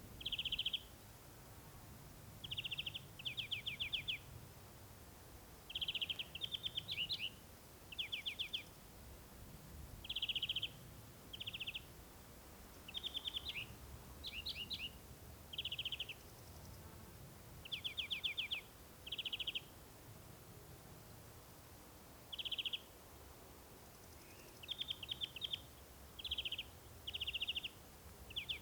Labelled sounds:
European Greenfinch (Chloris chloris)
- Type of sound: song